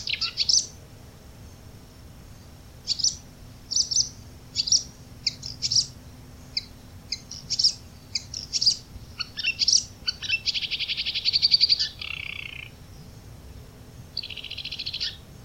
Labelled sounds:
Marsh Warbler (Acrocephalus palustris)
- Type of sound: song